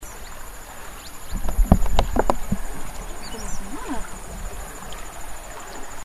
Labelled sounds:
Southern Rough-winged Swallow (Stelgidopteryx ruficollis)
- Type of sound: call
- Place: Estancia Maria Concepcion (Ruta 72), Santo Tome, Virasoro, Corrientes, Argentina
- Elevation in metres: 80
- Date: 2011-11-25